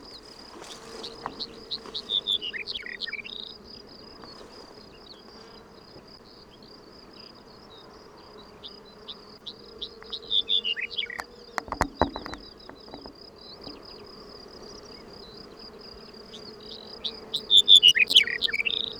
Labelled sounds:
Black-headed Bunting (Emberiza melanocephala)
- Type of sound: song
- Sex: male
- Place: Arrondissement de Forcalquier (near Brunet), Alpes-de-Haute-Provence, Provence-Alpes-Côte d'Azur, France
- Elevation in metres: 650
- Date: 2021-06-06 18:29